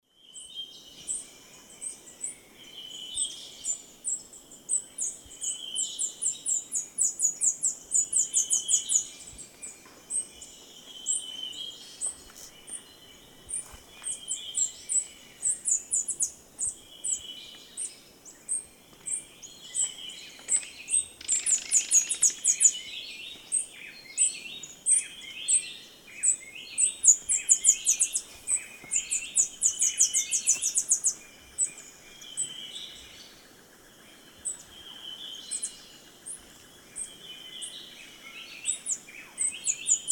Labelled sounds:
Beryl-spangled Tanager (Tangara nigroviridis)
- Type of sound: song?
- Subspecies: nigroviridis
- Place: Napo: 'Cabañas San Isidro', 1-2 km SW Cosanga, Ecuador
- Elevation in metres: 2100